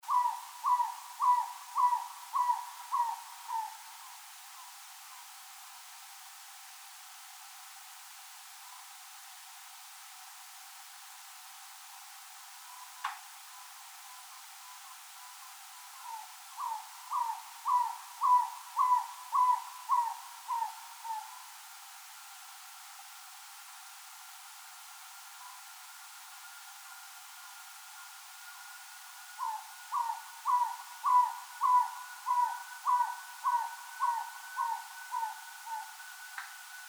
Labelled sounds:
African Barred Owlet (Glaucidium capense)
- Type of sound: song
- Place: Hoedspruit, South Africa
- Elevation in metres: 550
- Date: 2019-09-13 05:00